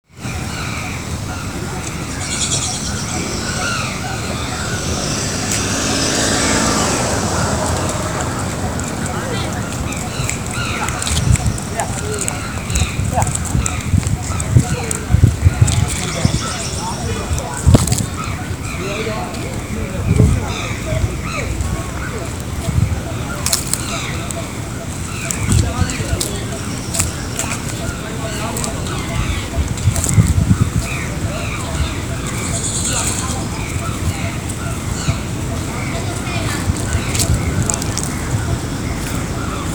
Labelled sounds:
Coppersmith Barbet (Psilopogon haemacephalus)
- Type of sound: drumming
- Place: Bogyoke Park (near Yangon), Yangon Region, Myanmar
- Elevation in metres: 20
- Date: 2019-01-06 13:51
- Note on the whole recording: Could not see the bird in question: It produces a regular beating pitch at around 2 beats per second. It must have been in the trees. Three calls heard, the second starts at 0:22, the third at 0:54, I guess two or three individuals. shortly before recording I had heard two sounds of this kind interlocking, i.e. one singing into the gaps between the sounds of the other, with its pitch at an estimated 300Cents different, but could not record this. Technology: Recorded in LPCM 48kHz, 16bit, mono on a mobile phone (Android, Smart Voice Recorder App). Processing: raised volume to +12dB above normalisation, no other processing done, no cuts within the recording. Habitat: Lush forest in a public park, no undergrowth, at a lake in urban Yangon. Other sounds: Plenty of crows present, also other unidentified birds. Identified thanks to Marc Anderson